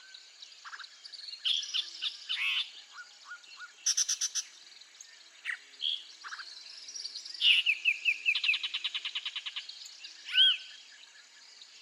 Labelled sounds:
Yellow-breasted Chat (Icteria virens)
- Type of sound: song